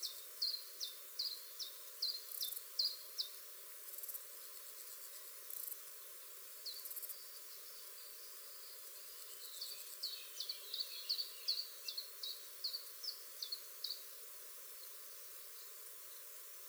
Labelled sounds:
Common Chiffchaff (Phylloscopus collybita)